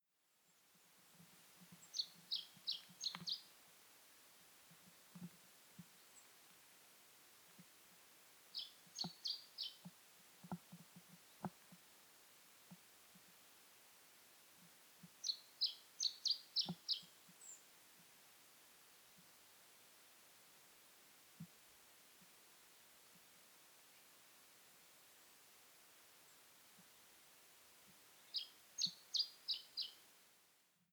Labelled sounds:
Canary Islands Chiffchaff (Phylloscopus canariensis)
- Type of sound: song
- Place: Abona (near Vilaflor), Santa Cruz de Tenerife, Canarias, Spain
- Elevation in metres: 1800
- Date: 2016-04-10 08:30
- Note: ZOOM H2n, High Pass Filter 2000hz 6db